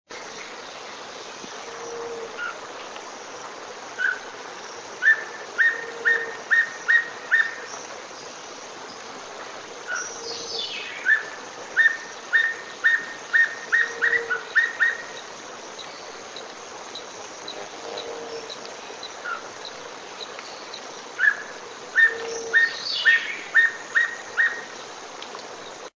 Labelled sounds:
Wing-barred Piprites (Piprites chloris)
- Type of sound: song
- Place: Engenho Cachoeira Linda, Barreiros, Pernambuco, Brazil
- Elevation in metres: 60
- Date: 2009-03-07 16:00